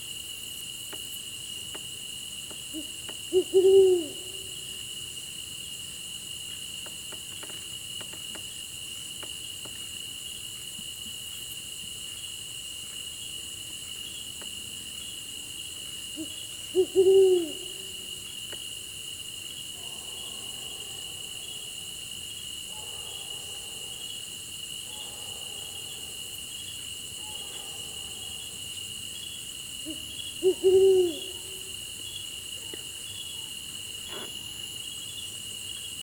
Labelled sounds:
Brown Wood Owl (Strix leptogrammica)
- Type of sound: call